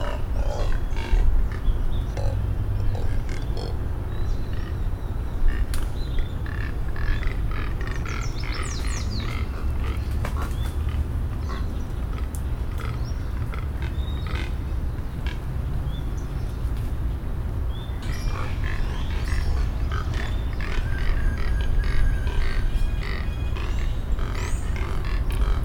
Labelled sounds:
Neotropic Cormorant (Nannopterum brasilianum)
- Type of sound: song